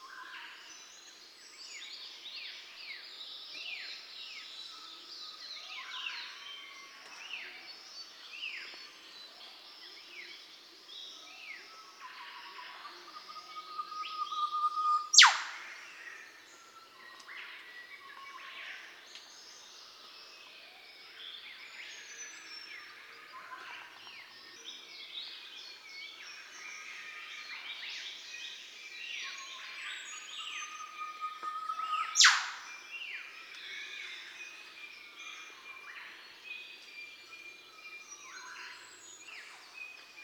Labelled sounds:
Eastern Whipbird (Psophodes olivaceus)
- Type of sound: song